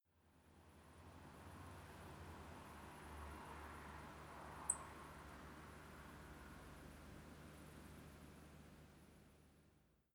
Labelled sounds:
Song Thrush (Turdus philomelos)
- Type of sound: flight call, nocturnal flight call
- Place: Hochdorf / Enz, Baden-Württemberg, Germany
- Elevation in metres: 360
- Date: 2018-09-15 01:33
- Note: Night migration over village. High-pass filter 400 Hz 6 dB